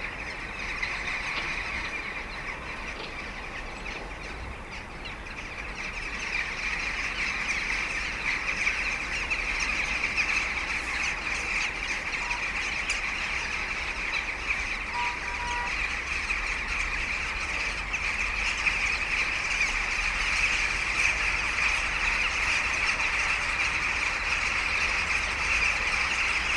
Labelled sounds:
Western Jackdaw (Coloeus monedula)
- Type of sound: flight call